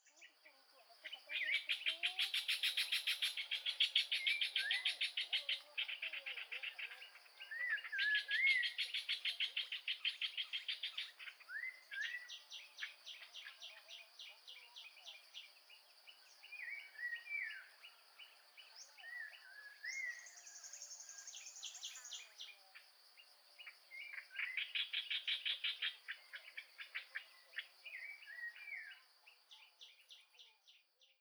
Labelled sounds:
Streak-eared Bulbul (Pycnonotus conradi)
- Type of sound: call
- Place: Ban Dongkhamxang, Vientiane Prefecture, Laos
- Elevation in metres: 170
- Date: 2020-04-19 07:00
- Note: Three birds together in dense vegetation in small forest patch